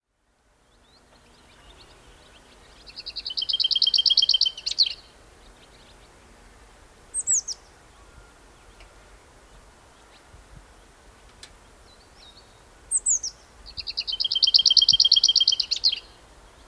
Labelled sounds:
Lesser Whitethroat (Curruca curruca)
- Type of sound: song
- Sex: male
- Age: adult
- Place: Ylöjärvi, Tampere, Pirkanmaa, Finland
- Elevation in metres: 100
- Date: 2020-05-22 18:00